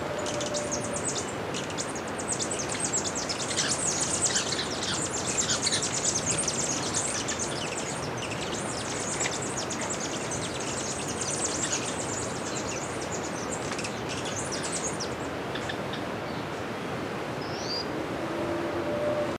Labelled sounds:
Tyrian Metaltail (Metallura tyrianthina)
- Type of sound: call